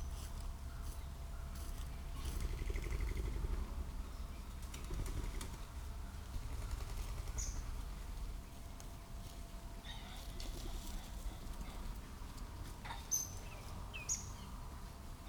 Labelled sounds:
Common Pheasant (Phasianus colchicus)